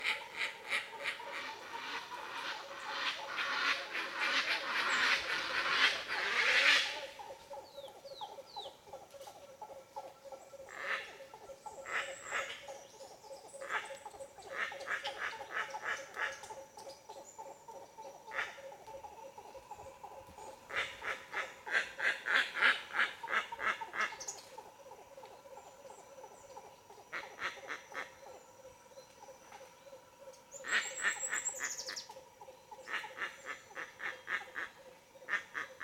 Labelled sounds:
White-thighed Hornbill (Bycanistes albotibialis)
- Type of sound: call
- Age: adult
- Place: Djomo, Bayanga, Sangha-Mbare, Central African Republic
- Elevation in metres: 380
- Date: 2021-01-24 10:00